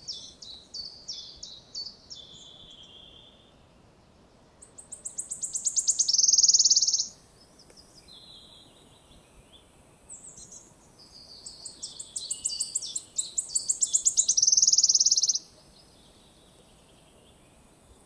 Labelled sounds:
Wood Warbler (Phylloscopus sibilatrix)
- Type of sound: song